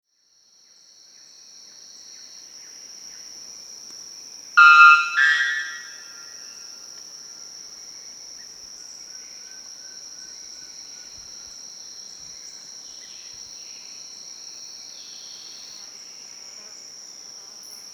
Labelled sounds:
White Bellbird (Procnias albus)
- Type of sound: song
- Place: Mont Itoupé, French Guiana
- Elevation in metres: 750
- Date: 2010-10-08